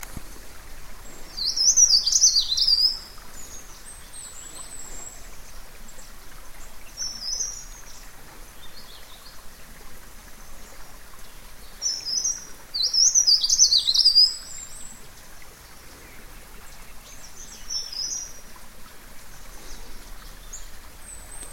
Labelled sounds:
Scaly-breasted Cupwing (Pnoepyga albiventer)
- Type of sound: song
- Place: Gairibas, Singalila National Park, West Bengal, India., India
- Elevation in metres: 2700
- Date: 2014-03-28 09:00
- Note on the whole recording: Calling from a damp, dark, stream on the fold of the mountain - a typical habitat for wren babblers. Original sound has been amplified on audacity. High-res version available for research